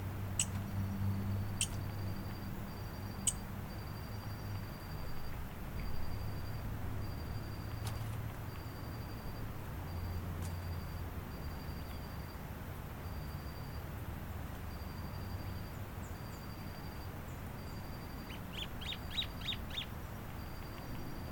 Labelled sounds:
Orange-eyed Thornbird (Phacellodomus erythrophthalmus)
- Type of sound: two sound types
- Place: Estação Ecológica Estadual do Cercadinho, Belo Horizonte, Minas Gerais, Brazil
- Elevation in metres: 1000
- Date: 2017-08-13 18:30
- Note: ID not certain. Bird (with reddish iris) barely seen. Habitat: forest (mata ciliar)